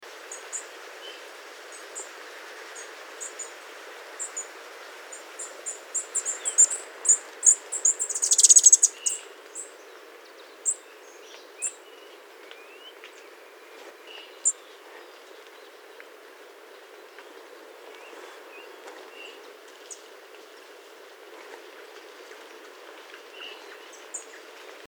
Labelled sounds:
Brown-flanked Tanager (Thlypopsis pectoralis)
- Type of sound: call, song
- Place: 3 km above Cochabamba, Huanuco, Peru
- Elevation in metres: 3450
- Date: 2009-12-12 15:30